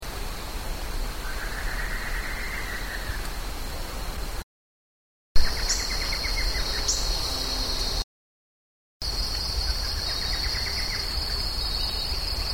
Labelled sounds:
Large-billed Antwren (Herpsilochmus longirostris)
- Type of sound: song
- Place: Las Gamas, Noel Kempff Mercado NP, Santa Cruz, Bolivia
- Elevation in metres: 500
- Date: 1993-04-20 6:05